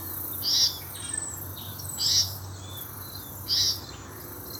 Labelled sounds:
Leaden Flycatcher (Myiagra rubecula)
- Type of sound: call
- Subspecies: yorki
- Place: Aspley, Brisbane City, Queensland, Australia
- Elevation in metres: 30
- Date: 2020-04-04 05:54